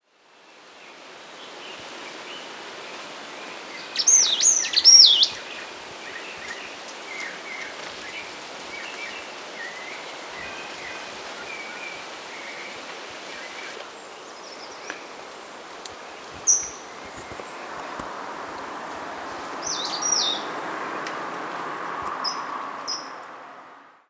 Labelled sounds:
Greenish Elaenia (Myiopagis viridicata)
- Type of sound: call
- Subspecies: jaliscensis
- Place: Sierra Madre del Sur, Oaxaca, Mexico
- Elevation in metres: 1950